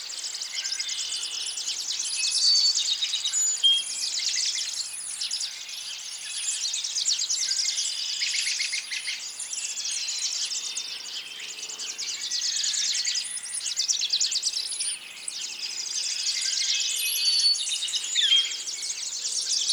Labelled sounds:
Chipping Sparrow (Spizella passerina)